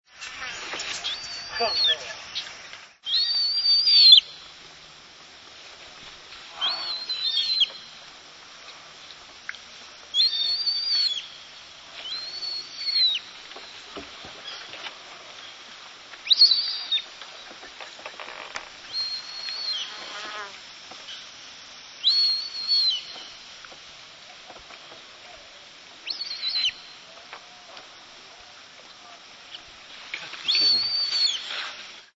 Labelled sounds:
Caspian Tern (Hydroprogne caspia)
- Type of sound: flight call
- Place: San Cristobal River (San Blas), Mexico
- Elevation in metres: 20
- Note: flight call while foraging over inland freshwater lake on a side tributary of the San Cristobal